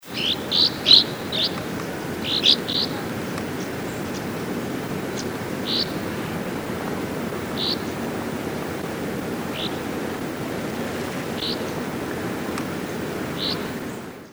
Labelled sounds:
White-winged Swallow (Tachycineta albiventer)
- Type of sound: call
- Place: São Gabriel da Cachoeira, Amazonas, Brazil
- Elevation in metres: 70
- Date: 1998-12-19 15:50
- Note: perched on rocks in Rio Negro, in front of hotel